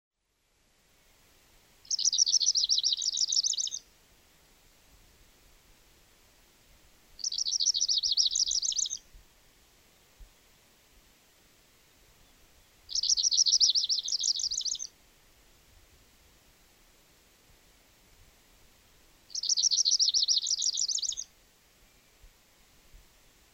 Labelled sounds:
Ochre-breasted Pipit (Anthus nattereri)
- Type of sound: song
- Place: Estancia Maria Concepcion (Ruta 72), Santo Tome, Virasoro, Corrientes, Argentina
- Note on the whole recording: Bad weather, wind, mist and a soft rain at the same time by moments. Bird very near of the microphone becouse a roof of mist very low (at 30 m aprox. from the ground). Bird by moments into the mist